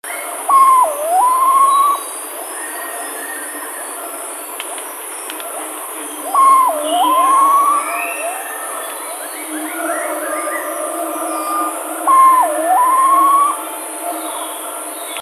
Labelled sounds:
Schneider's Pitta (Hydrornis schneideri)
- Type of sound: song
- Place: Danau Ranau, Bukit Barisan Selatan NP, Lampung, Sumatra, Indonesia
- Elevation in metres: 1650
- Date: 2009-07-06